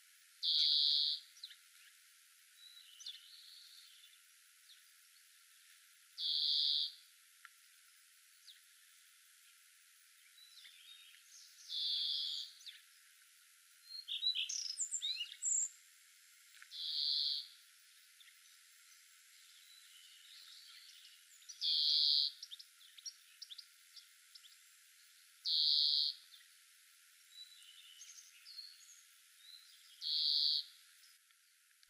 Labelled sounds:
European Greenfinch (Chloris chloris)
- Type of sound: song